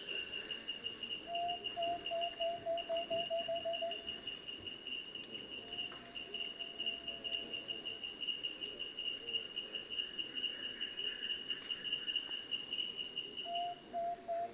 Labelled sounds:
Yellow-spotted Barbet (Buccanodon duchaillui)
- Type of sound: song